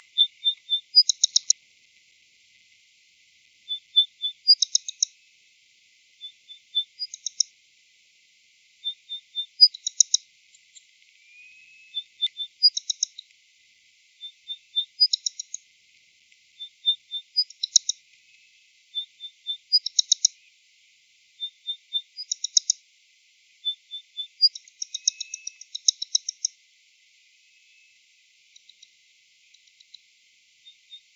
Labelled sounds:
Cloud Cisticola (Cisticola textrix)
- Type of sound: song
- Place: Faan Meintjes Nature Reserve (near Klerksdorp), Southern DC, North West, South Africa
- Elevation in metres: 1500
- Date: 2018-11-03 10:30